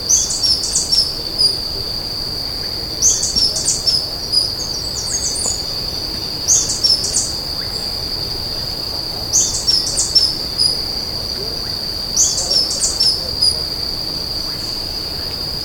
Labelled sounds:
Golden-tailed Sapphire (Chrysuronia oenone)